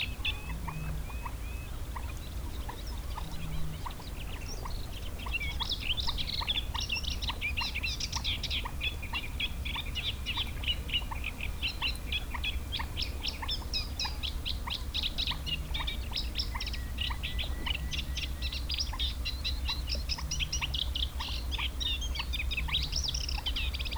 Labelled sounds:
Moustached Warbler (Acrocephalus melanopogon)
- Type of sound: song